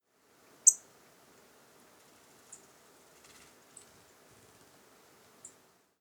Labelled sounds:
Song Thrush (Turdus philomelos)
- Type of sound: flight call
- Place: Marnaves, Tarn, Occitanie, France
- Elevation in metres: 360
- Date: 2021-01-10 08:00